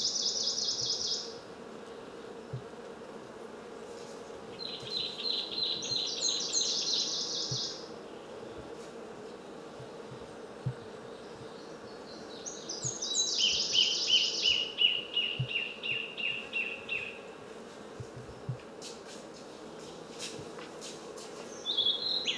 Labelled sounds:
Blue-and-white Flycatcher (Cyanoptila cyanomelana)
- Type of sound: song